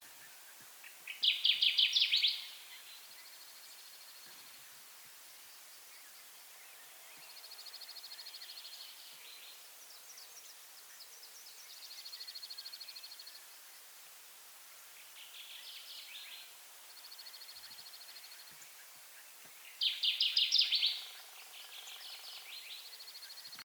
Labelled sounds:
Kirtland's Warbler (Setophaga kirtlandii)
- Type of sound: song
- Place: Curtis & Kobbs Rd, Michigan, United States
- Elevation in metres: 240
- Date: 2018-05-12 07:35
- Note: Natural vocalization in young Jack Pine. This is male number 2